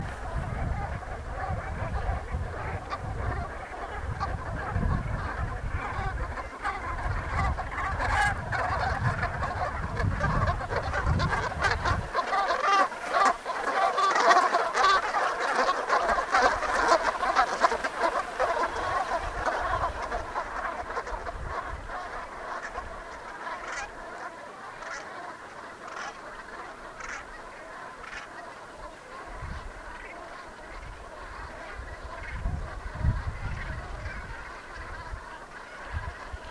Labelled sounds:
Brant Goose (Branta bernicla)
- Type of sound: call, flight call
- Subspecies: bernicla
- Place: Noordburen, Wieringen., Netherlands
- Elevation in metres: 0
- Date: 2019-01-20 15:11
- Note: Groups flying back from mudflats to inland grasslands, close to observers